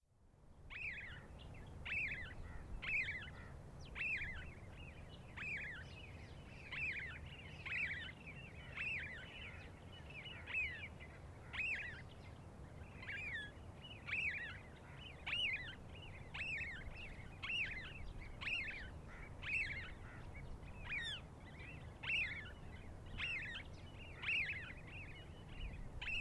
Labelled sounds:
Grey Hypocolius (Hypocolius ampelinus)
- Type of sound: call
- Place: Lulu Island, Abu Dhabi, United Arab Emirates
- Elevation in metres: 0
- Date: 2016-12-01 07:30
- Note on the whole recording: Lone male very close in low tree, calling to small others in small flock c15m away